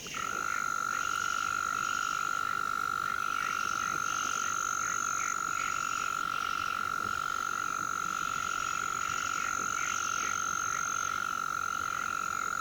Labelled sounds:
European mole cricket (Gryllotalpa gryllotalpa)
- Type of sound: calling song
- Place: Arrondissement de Lons-le-Saunier (near Desnes), Jura, Bourgogne-Franche-Comté, France
- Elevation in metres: 200
- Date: 2023-06-03